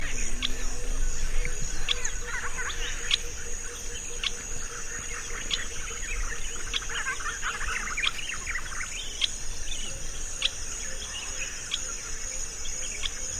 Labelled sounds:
Red-chested Goshawk (Accipiter toussenelii)
- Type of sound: call, flight call
- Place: Twifo, Central, Ghana
- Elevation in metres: 140
- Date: 2016-11-15 08:00